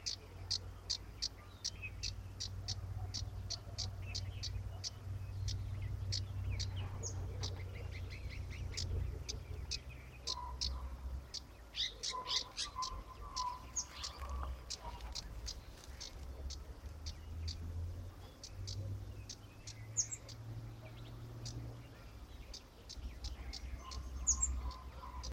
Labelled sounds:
Aberrant Bush Warbler (Horornis flavolivaceus)
- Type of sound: call